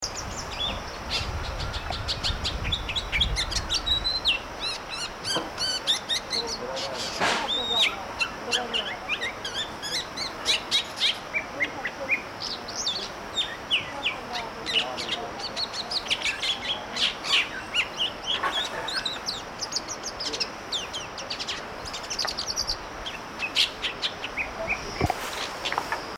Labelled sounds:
Great Woodswallow (Artamus maximus)
- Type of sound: song
- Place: "Ambua Lodge" area, Southern Highlands Province, Papua New Guinea
- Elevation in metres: 2080
- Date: 1996-08-10
- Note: Reference: NG4: 1:00:30-1:01:10